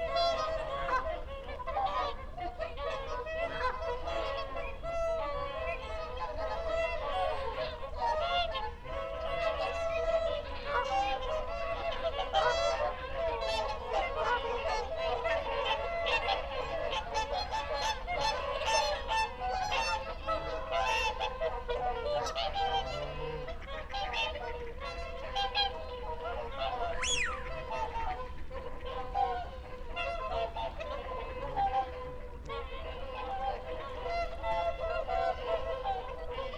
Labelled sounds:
Whooper Swan (Cygnus cygnus)